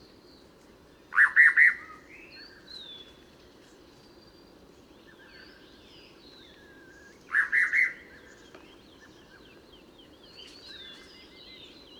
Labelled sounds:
Taiwan Scimitar Babbler (Pomatorhinus musicus)
- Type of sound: song
- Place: Nanheng, Taiwan
- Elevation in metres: 1500
- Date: 2020-04-15 07:00